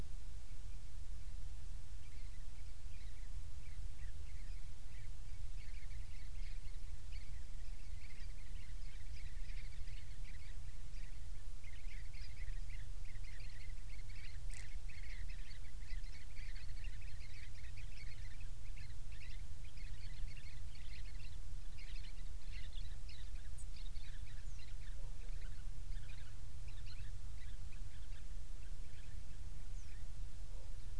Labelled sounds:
Chestnut-collared Longspur (Calcarius ornatus)
- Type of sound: flight call
- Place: Sonoita, Santa Cruz County, Arizona, United States
- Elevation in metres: 1400
- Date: 2019-02-18 07:00
- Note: Flight calls of flocks coming into Baird's Sparrow Tank on Las Cienegas NCA captured by remote sound recorder